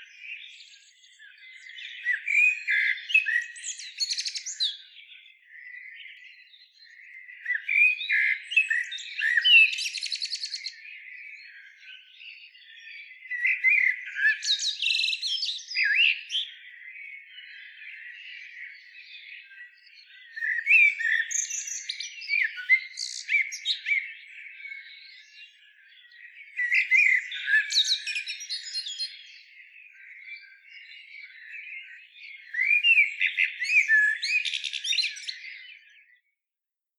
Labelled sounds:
Common Blackbird (Turdus merula)
- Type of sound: song